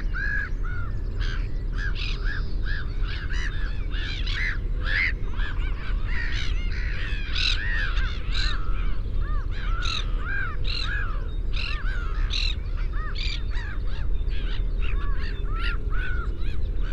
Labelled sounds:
Black-headed Gull (Chroicocephalus ridibundus)